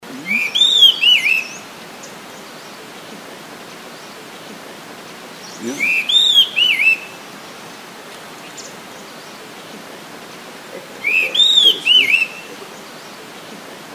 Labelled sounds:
Rufous-chinned Laughingthrush (Ianthocincla rufogularis)
- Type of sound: call, song
- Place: Nobding, Wangdue Phodrang, Bhutan
- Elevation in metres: 1700
- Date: 2018-04-20 17:00